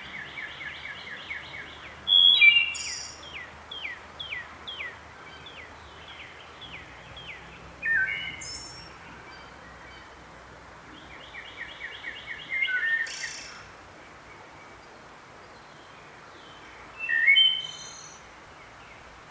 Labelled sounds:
Wood Thrush (Hylocichla mustelina)
- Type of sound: song